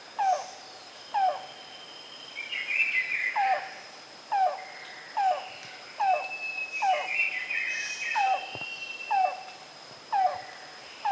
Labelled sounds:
Pearly-breasted Cuckoo (Coccyzus euleri)